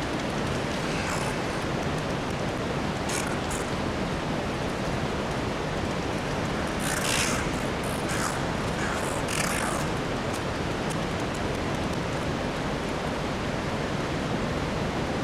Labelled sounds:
Oilbird (Steatornis caripensis)